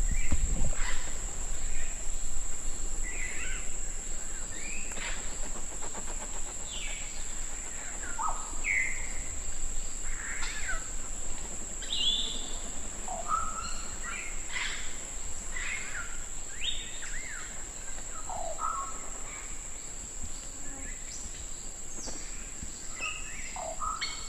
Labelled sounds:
Principe Starling (Lamprotornis ornatus)
- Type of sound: song